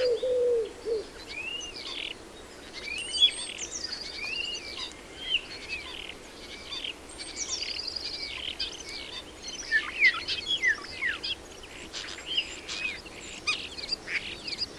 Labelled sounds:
Common Wood Pigeon (Columba palumbus)
- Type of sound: song